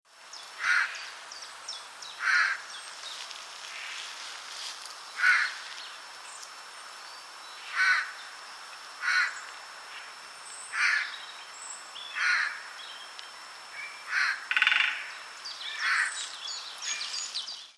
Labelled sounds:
Eurasian Jay (Garrulus glandarius)
- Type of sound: imitation, song
- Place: Bodenseekreis (near Friedrichshafen), Tübingen, Baden-Wurttemberg, Germany
- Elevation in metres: 400
- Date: 2013-03-17 13:00
- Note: imitation of calls from Rook Corvus frugilegus